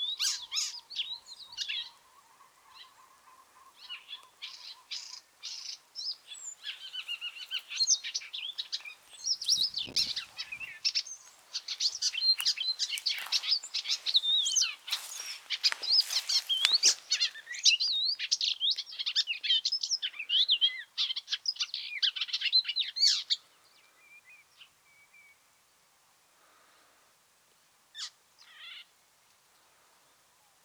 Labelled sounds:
Icterine Warbler (Hippolais icterina)
- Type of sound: song